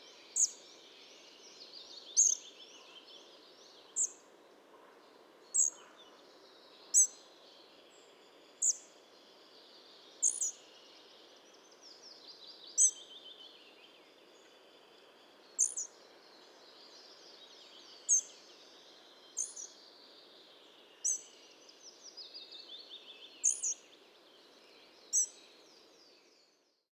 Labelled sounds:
Spotted Flycatcher (Muscicapa striata)
- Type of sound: song